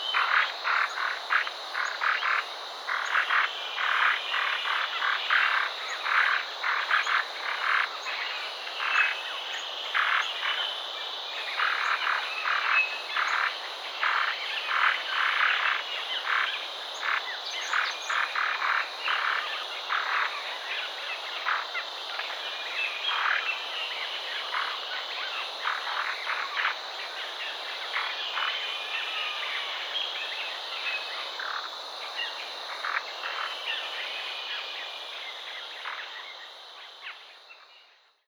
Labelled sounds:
Chestnut-crowned Laughingthrush (Trochalopteron erythrocephalum)
- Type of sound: call